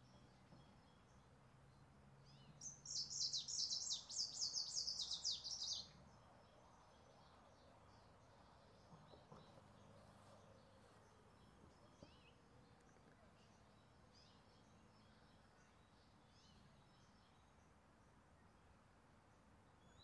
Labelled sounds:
Greenish Warbler (Phylloscopus trochiloides)
- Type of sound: song
- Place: Ulyanovsk, Ulyanovsk, Ulyanovskaya oblast', Russian Federation
- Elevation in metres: 130
- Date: 2018-06-10 14:00